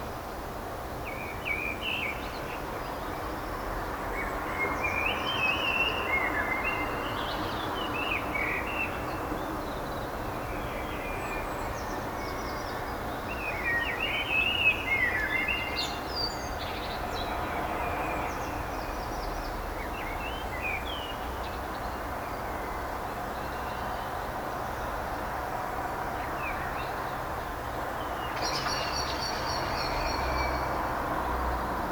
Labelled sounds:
Common Blackbird (Turdus merula)
- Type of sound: song